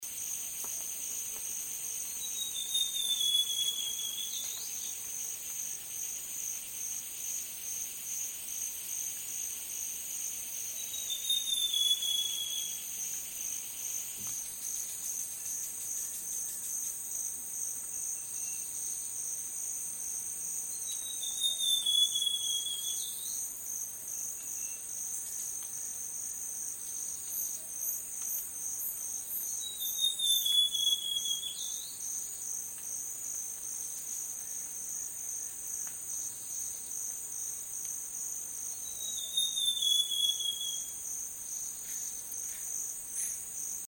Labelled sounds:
Amazonian Grosbeak (Cyanoloxia rothschildii)
- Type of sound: song
- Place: Morona, Datem del Marañón Province, Loreto, Peru
- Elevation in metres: 220
- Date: 2018-11-13 08:30